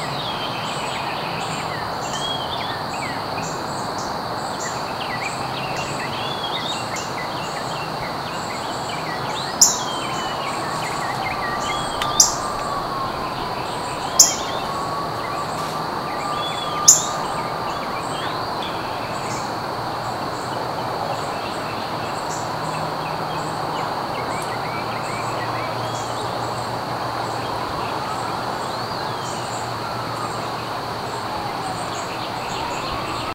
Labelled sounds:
Eastern Wood Pewee (Contopus virens)